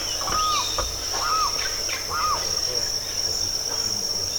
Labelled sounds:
Limpkin (Aramus guarauna)
- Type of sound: call
- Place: Pousada o Pantaneiro, Transpantaneira Hwy., Mato Grosso, Brazil
- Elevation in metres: 110
- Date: 1993-11-17